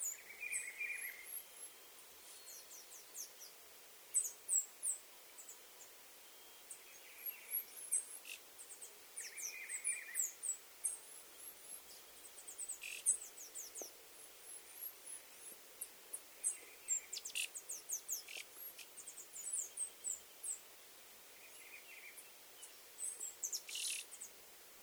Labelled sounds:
Brassy-breasted Tanager (Tangara desmaresti)